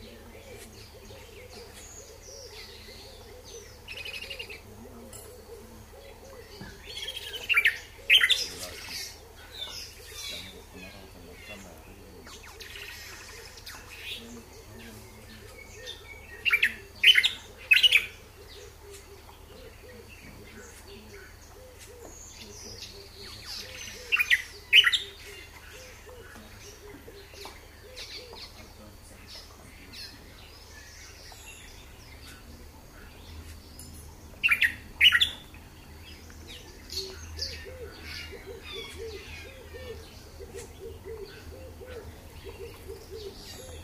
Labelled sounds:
Dark-capped Bulbul (Pycnonotus tricolor)
- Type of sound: song